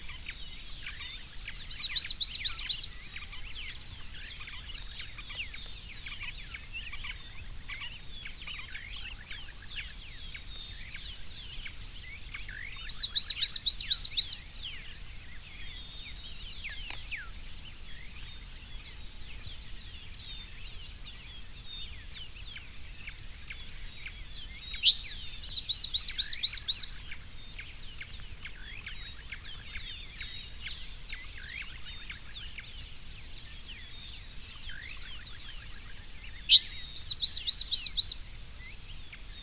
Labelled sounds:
Tropical Gnatcatcher (Polioptila plumbea)
- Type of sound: song
- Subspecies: atricapilla
- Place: Canudos, Bahia, Brazil
- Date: 2004-01-26 05:15
- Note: ID certainty 100%. (Archiv. tape 301 side B track 31 seq. A)